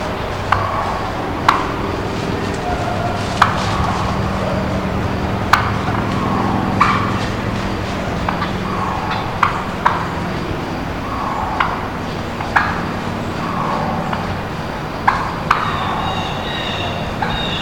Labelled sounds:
Wild Turkey (Meleagris gallopavo)
- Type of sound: call
- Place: Michigan, Waterloo SRA, United States
- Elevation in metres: 280
- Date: 2007-07-06
- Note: Popping call of one female among a small group